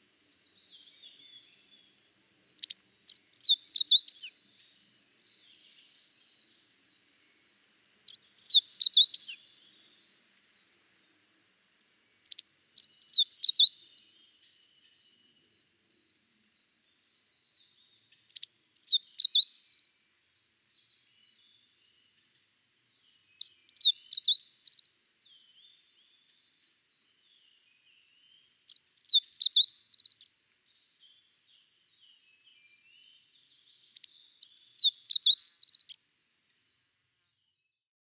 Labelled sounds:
Meadow Bunting (Emberiza cioides)
- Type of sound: song